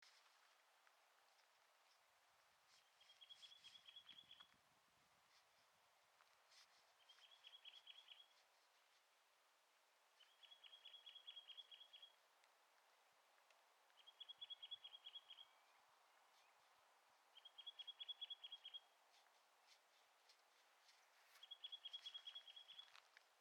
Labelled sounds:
Bridled Titmouse (Baeolophus wollweberi)
- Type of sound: song
- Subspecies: phillipsi
- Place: Mount Lemmon - Willow Canyon, Pima County, Arizona, United States
- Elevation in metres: 2100
- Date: 2016-04-26 18:30
- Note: Pine forest habitat. Recording filtered